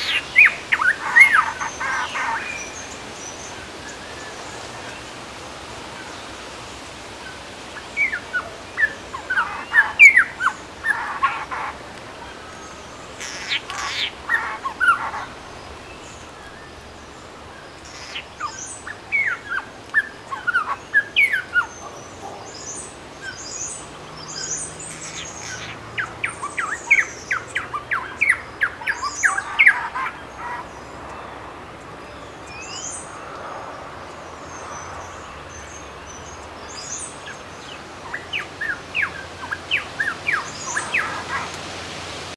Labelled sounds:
Rufous-backed Wren (Campylorhynchus capistratus)